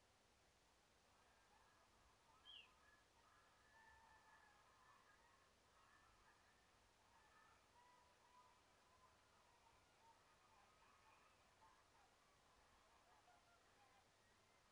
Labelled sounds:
Little Ringed Plover (Charadrius dubius)
- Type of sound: flight call
- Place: Minnertsga, Waadhoeke, Friesland, Netherlands
- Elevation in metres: 0
- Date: 2021-04-26 03:30